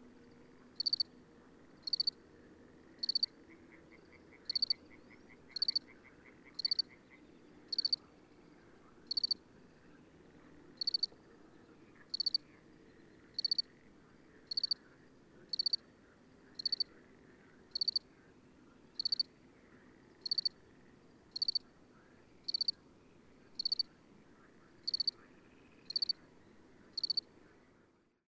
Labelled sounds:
Field Cricket (Gryllus campestris)
- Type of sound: song